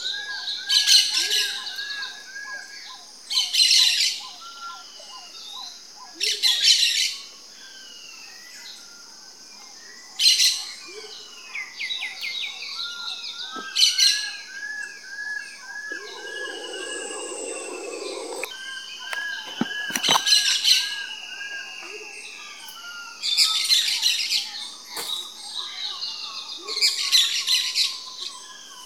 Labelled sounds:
Cobalt-winged Parakeet (Brotogeris cyanoptera)
- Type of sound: call
- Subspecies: cyanoptera
- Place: Ramal do Noca, Rio Branco, Acre, Brazil
- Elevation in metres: 200
- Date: 2018-08-01 07:00